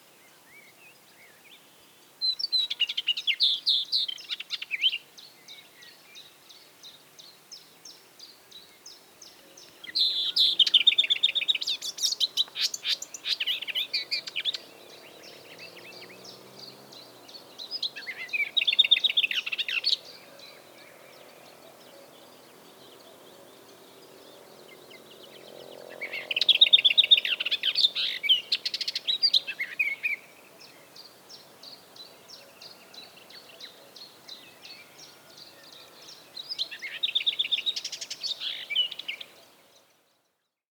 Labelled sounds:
Hume's Whitethroat (Curruca althaea)
- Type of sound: song